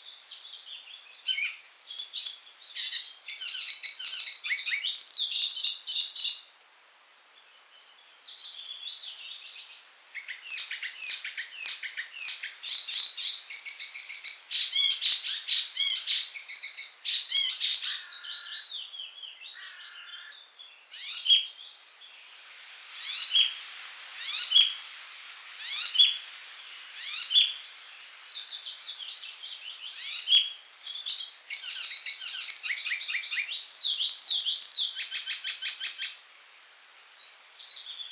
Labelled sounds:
Icterine Warbler (Hippolais icterina)